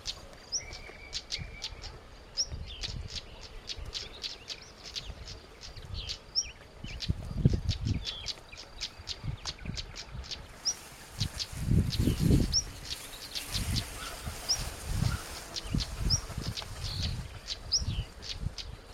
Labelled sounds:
European Stonechat (Saxicola rubicola)
- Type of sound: alarm call